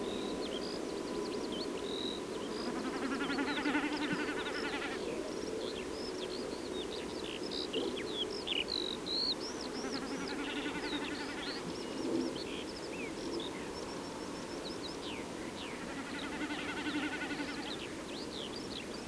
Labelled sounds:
Common Snipe (Gallinago gallinago)